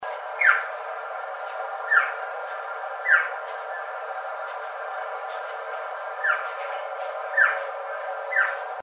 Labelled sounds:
Greyish Piculet (Picumnus granadensis)
- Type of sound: song
- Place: Parque Natural Tatama, Colombia
- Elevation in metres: 1400
- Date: 2013-03-27 11:00